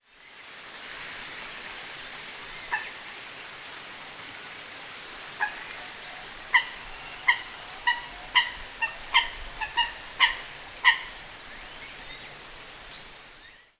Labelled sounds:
Eurasian Coot (Fulica atra)
- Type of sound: call
- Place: Marjal dels Moros (Sagunt), Valencia, Comunidad Valenciana, Spain
- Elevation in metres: 0
- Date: 2020-06-18 09:56